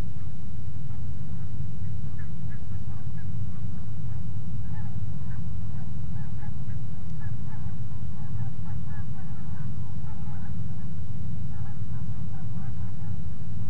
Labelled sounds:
Barnacle Goose (Branta leucopsis)
- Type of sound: flight call